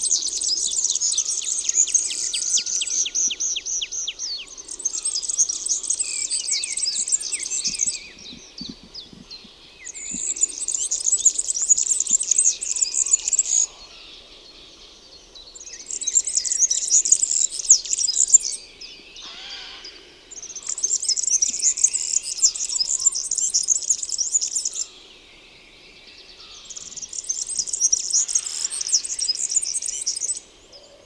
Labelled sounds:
European Serin (Serinus serinus)
- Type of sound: song